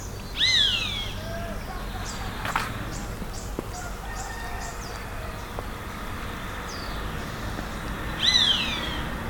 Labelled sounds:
Roadside Hawk (Rupornis magnirostris)
- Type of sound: call
- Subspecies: magnirostris
- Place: Bogotá, Bogotá, Colombia
- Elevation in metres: 2600
- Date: 2018-07-03 07:43